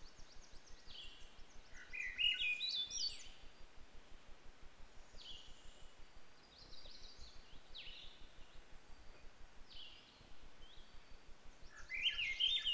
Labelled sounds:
Swainson's Thrush (Catharus ustulatus)
- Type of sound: song